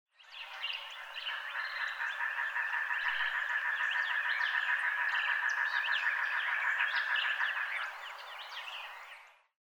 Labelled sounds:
Mangrove Cuckoo (Coccyzus minor)
- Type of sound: call
- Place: North Key Largo, Florida, United States
- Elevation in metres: 0
- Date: 2011-05-04 07:01
- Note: distant bird not seen